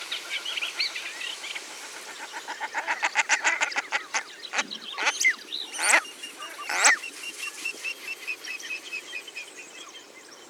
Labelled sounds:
Common Shelduck (Tadorna tadorna)
- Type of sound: flight call
- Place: Île de Ré, France
- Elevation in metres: 0
- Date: 2019-05-12 08:00